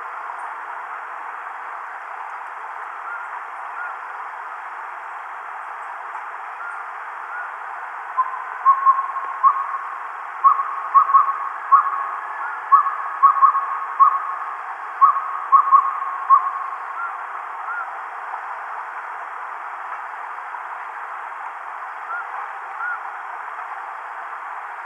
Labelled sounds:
Collared Owlet (Taenioptynx brodiei)
- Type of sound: song